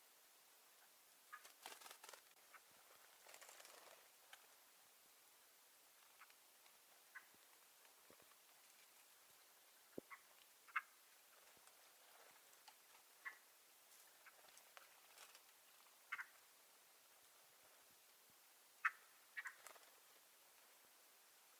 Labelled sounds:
Sage Thrasher (Oreoscoptes montanus)
- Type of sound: call
- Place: Round Valley, Chiricahua Mountains, Cochise Co., Arizona, United States
- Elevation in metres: 1400
- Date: 2006-01-11 08:30
- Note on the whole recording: calls from wintering flock